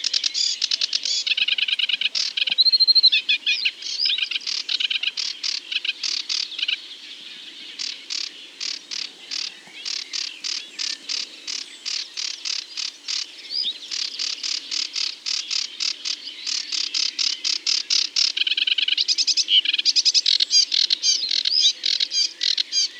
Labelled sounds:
Sedge Warbler (Acrocephalus schoenobaenus)
- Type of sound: song